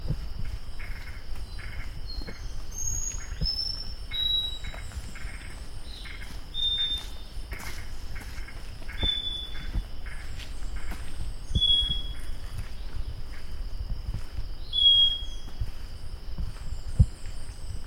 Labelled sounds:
Southern Nightingale-Wren (Microcerculus marginatus)
- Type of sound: song
- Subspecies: marginatus
- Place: RN Maycu, Zurmi, Nangaritza, Zamora Chinchipe, Ecuador
- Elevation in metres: 1100
- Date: 2020-02-01 07:27